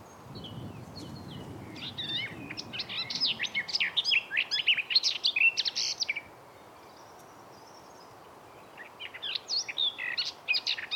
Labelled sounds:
Garden Warbler (Sylvia borin)
- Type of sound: song